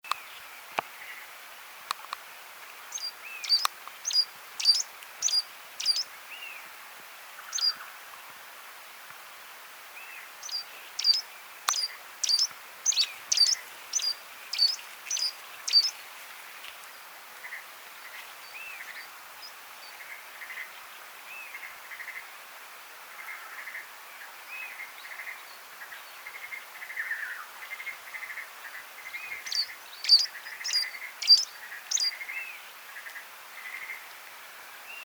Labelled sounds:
Patagonian Sierra Finch (Phrygilus patagonicus)
- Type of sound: song
- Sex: male
- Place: Cascadas Nivinco, Los Lagos, Neuquén, Argentina
- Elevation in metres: 900
- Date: 2019-01-13 11:30
- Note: About 30ft away in Nothofagus forest